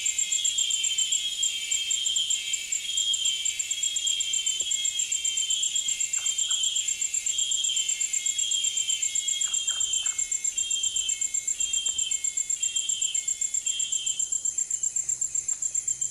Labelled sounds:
Green-backed Trogon (Trogon viridis)